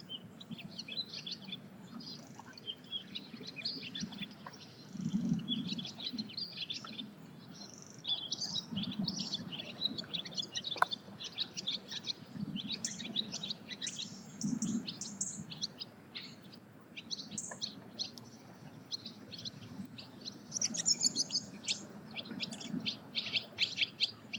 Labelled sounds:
Barn Swallow (Hirundo rustica)